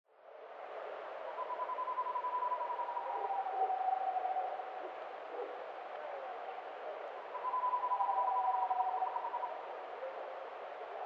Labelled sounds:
Tawny Owl (Strix aluco)
- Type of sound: call
- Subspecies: aluco
- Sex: female, male
- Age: adult
- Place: Gmina Kampinos (near Kampinos), warszawski zachodni, mazowieckie, Poland
- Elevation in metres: 90
- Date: 2020-04-14 3:00